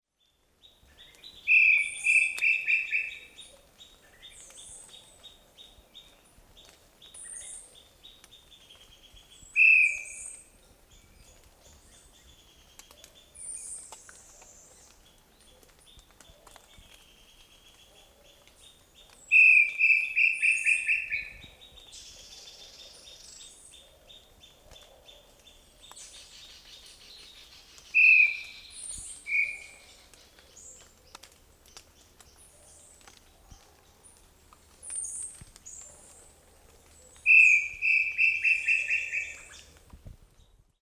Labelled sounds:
Brown Tinamou (Crypturellus obsoletus)
- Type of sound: song
- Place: São José dos Pinhais, São José dos Pinhais, Paraná, Brazil
- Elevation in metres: 900
- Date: 2015-03-09 09:00